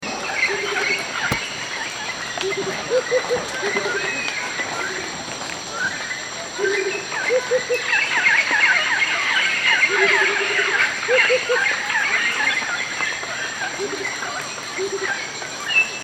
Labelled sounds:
Rufous Motmot (Baryphthengus martii)
- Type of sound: call
- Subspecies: semirufus
- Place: La Selva, Sarapiqui, Heredia, Costa Rica
- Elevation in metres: 70
- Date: 2019-07-19 07:30